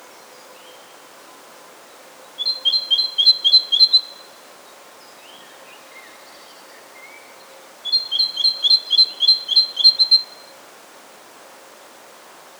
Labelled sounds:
Great Tit (Parus major)
- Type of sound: song
- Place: Bilthoven, De Bilt, Utrecht, Netherlands
- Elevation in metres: 10
- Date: 1983-05-05 15:00